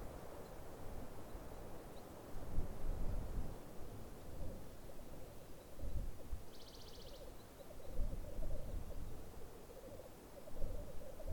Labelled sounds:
Black Grouse (Lyrurus tetrix)
- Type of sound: song